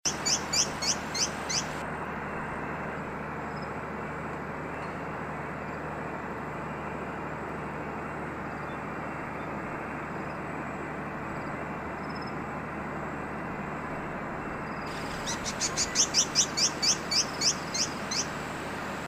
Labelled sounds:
Silver-eared Honeyeater (Lichmera alboauricularis)
- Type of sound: song
- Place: Brown River area, near Port Moresby, Papua New Guinea
- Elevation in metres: 20
- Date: 2009-07-02 11:00
- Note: first song truncated